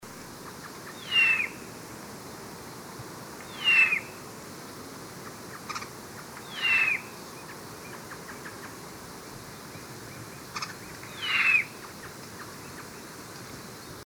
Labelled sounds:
Turquoise Jay (Cyanolyca turcosa)
- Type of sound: call
- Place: Azuay: Arenales, right bank of Río Paute, Ecuador
- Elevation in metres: 2300
- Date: 1993-02-13 07:47